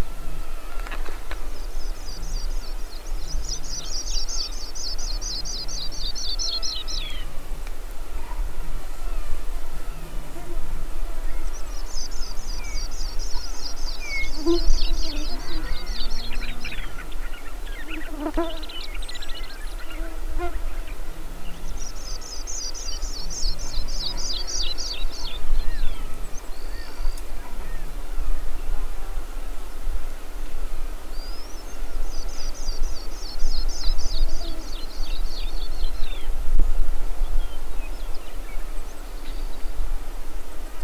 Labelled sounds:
Sprague's Pipit (Anthus spragueii)
- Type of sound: song